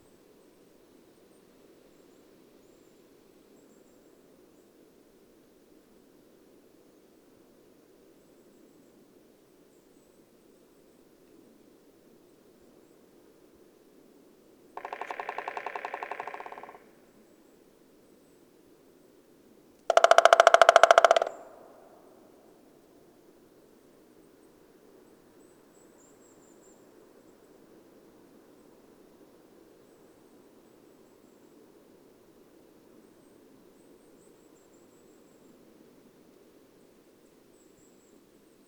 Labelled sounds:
Eurasian Three-toed Woodpecker (Picoides tridactylus)
- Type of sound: drumming